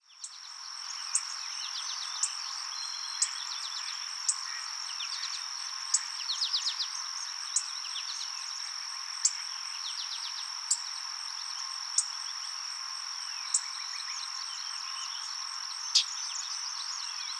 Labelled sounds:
Common Yellowthroat (Geothlypis trichas)
- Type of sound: call
- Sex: female, male
- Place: Exton Park, Chester, Pennsylvania, United States
- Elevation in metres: 100
- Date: 2013-07-13 09:00
- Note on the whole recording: Male and female calling from low invasive raspberry near wetlands and field. Olympus LS-10S with wind jammer. High pass filter